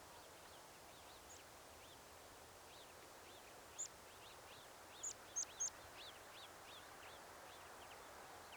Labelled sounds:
Meadow Pipit (Anthus pratensis)
- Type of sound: flight call
- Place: Armorique Natural Regional Park (near Ouessant), Finistère, Bretagne, France
- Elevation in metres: 30
- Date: 2018-10-30 09:00